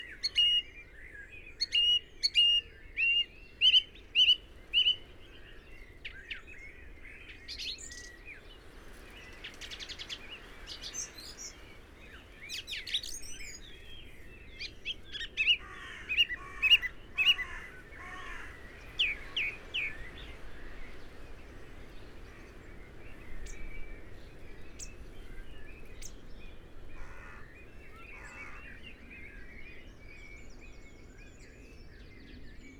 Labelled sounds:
Song Thrush (Turdus philomelos)
- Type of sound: song
- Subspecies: clarkei
- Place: Ryedale District (near Helperthorpe), North Yorkshire, England, United Kingdom
- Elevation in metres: 80
- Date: 2018-04-05 04:42